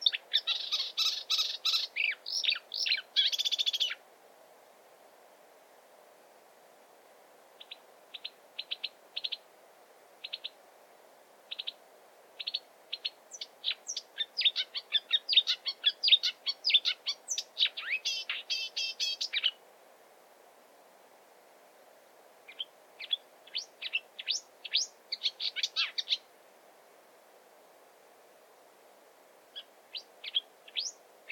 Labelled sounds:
Marsh Warbler (Acrocephalus palustris)
- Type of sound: song